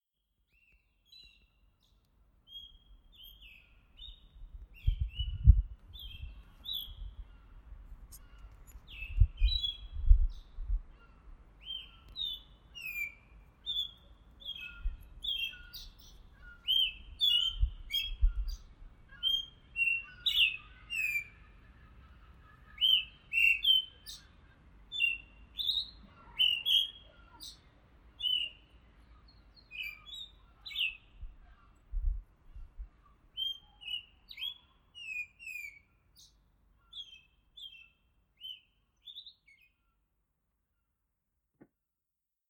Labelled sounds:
Austral Thrush (Turdus falcklandii)
- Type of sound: song
- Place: Viña del Mar, Valparaiso, Región de Valparaíso, Chile
- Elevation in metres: 10
- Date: 2019-10-06 07:30